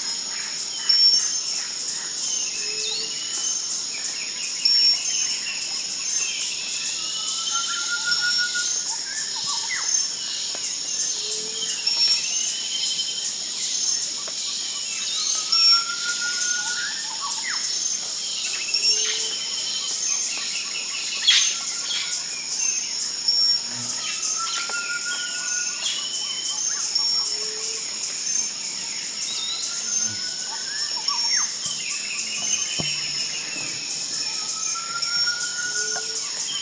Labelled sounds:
Thicket Antpitta (Hylopezus dives)
- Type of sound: song